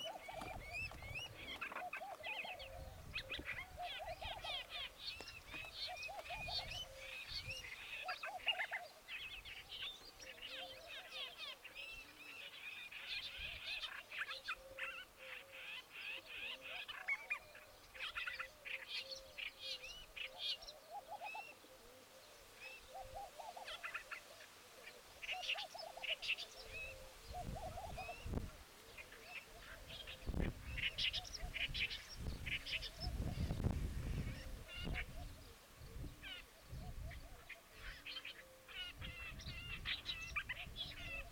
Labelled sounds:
Basra Reed Warbler (Acrocephalus griseldis)
- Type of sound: song